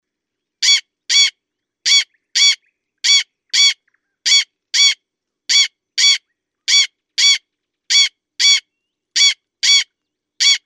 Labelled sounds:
Corn Crake (Crex crex)
- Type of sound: song
- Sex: female
- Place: Åmose, Denmark
- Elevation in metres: 0
- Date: 2011-06-26
- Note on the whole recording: Singing female